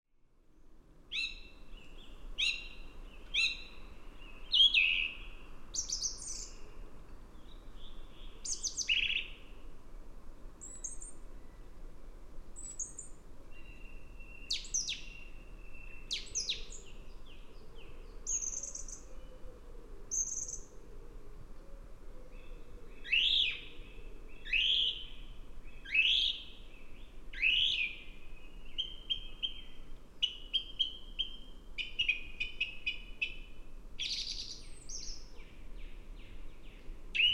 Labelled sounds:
Song Thrush (Turdus philomelos)
- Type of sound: song
- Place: Montegrino Valtravaglia, Provincia di Varese, Lombardia, Italy
- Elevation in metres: 700
- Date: 2016-03-12 18:30